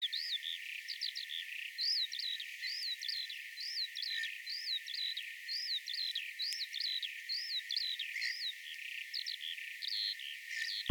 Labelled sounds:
Eurasian Skylark (Alauda arvensis)
- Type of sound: song
- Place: Cheboksary, gorod Cheboksary, Chuvash Republic, Russian Federation
- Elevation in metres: 160
- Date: 2014-04-16 08:00
- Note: Is very similar to by the sounds Oriental Skylark (Alauda gulgula) song Frank Lambert - XC67551[Previously published on AVoCet as AV4142. Certainty: 100%. ID determined by: seen. GPS: Threatened Birds of Asia. Habitat: in a grassy area with a few shrubs. noise reduction]